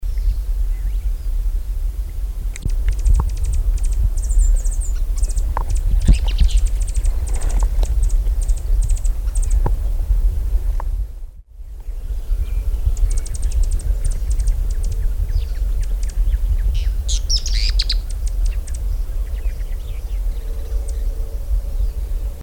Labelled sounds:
Short-tailed Woodstar (Myrmia micrura)
- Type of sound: call
- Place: Guayas: 3 km E Pacoa Beach, Ecuador
- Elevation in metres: 10
- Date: 2003-12-01 07:25
- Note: Arid scrub